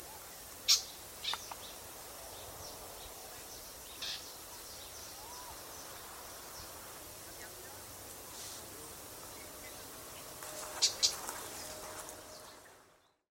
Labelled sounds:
Eurasian Reed Warbler (Acrocephalus scirpaceus)
- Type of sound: call
- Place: Ludo--salinas e ribeira de São Lourenço (percurso norte), Portugal
- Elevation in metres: 0
- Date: 2022-08-26 09:58